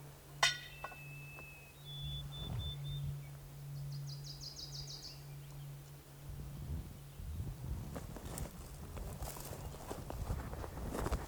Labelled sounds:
White-throated Sparrow (Zonotrichia albicollis)
- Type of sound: song